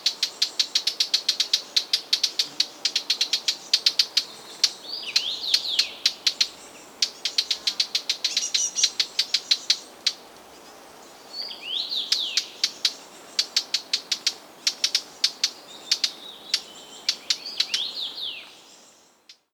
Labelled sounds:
Eurasian Blackcap (Sylvia atricapilla)
- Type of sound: alarm call